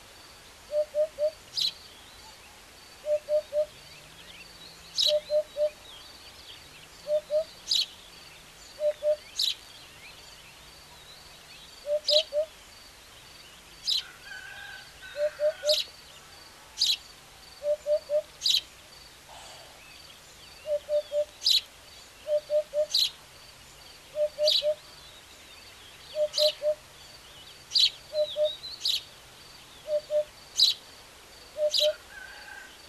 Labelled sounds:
Eurasian Hoopoe (Upupa epops)
- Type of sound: song